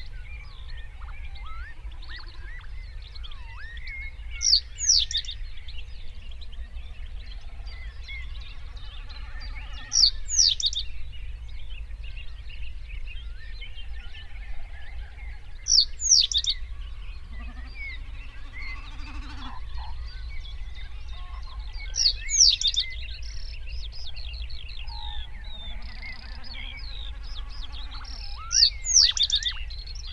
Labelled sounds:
Common Reed Bunting (Emberiza schoeniclus)
- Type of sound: song